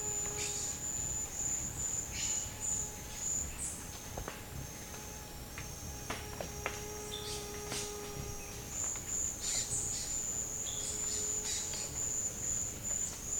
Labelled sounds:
Short-billed Honeycreeper (Cyanerpes nitidus)